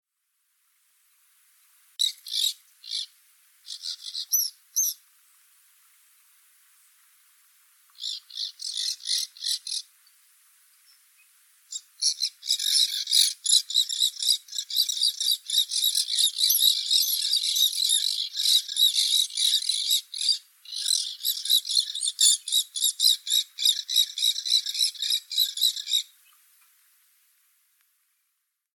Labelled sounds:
White-winged Tern (Chlidonias leucopterus)
- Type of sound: alarm call, flight call
- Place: Ulu Dedap Paddyfields, Perak, Malaysia
- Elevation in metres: 10
- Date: 2022-10-24 13:00